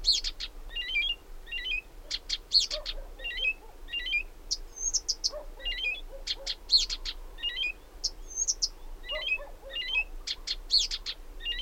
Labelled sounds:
Blyth's Reed Warbler (Acrocephalus dumetorum)
- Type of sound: song